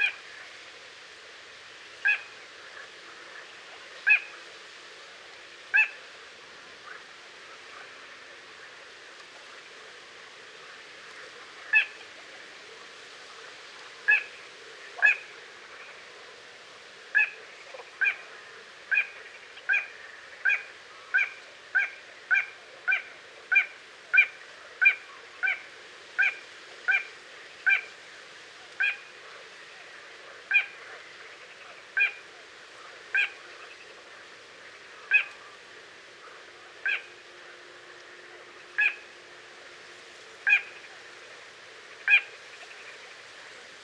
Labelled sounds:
Little Crake (Zapornia parva)
- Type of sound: song